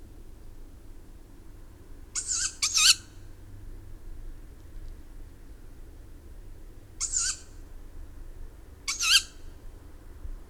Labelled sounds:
Tawny Owl (Strix aluco)
- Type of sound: call